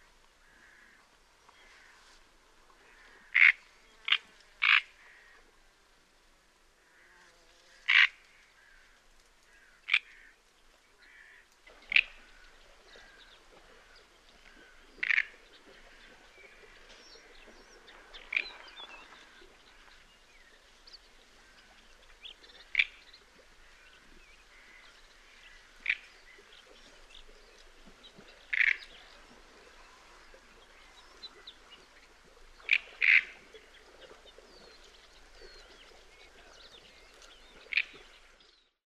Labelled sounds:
Great Reed Warbler (Acrocephalus arundinaceus)
- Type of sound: call